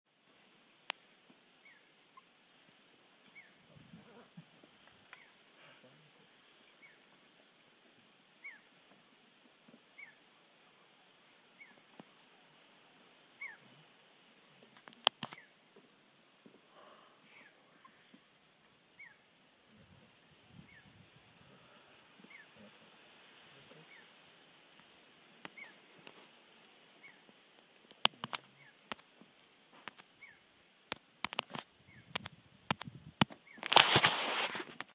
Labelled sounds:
Barred Forest Falcon (Micrastur ruficollis)
- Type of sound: call, song
- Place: Tikal, Petén, Guatemala
- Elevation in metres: 300
- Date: 2016-01-10 06:00
- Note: No modifications. No Visual. Rainforest